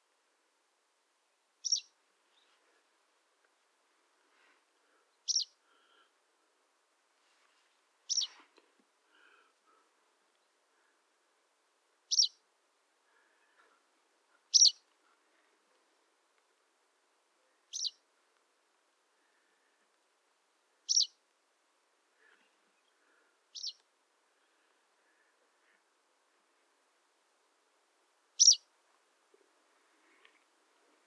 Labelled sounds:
Pallas's Reed Bunting (Emberiza pallasi)
- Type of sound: call
- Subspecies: pallasi
- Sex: male
- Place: Ilchir Lake, Okinsky District, Respublika Buryatiya, Russian Federation
- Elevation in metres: 1900
- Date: 2013-06-07 09:30
- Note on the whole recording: Tundra at lake edge. Normalised, 8dB NR, 12dB HP 1kHz. Gaps removed